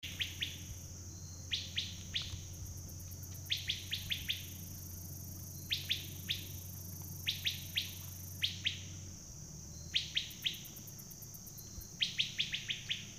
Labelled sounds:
Wood Thrush (Hylocichla mustelina)
- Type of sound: call
- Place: Ashland, Clay County, Alabama, United States
- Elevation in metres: 240
- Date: 2013-10-09 18:30
- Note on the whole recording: Raw recording. Bird calling from low deciduous woodland. Truck in background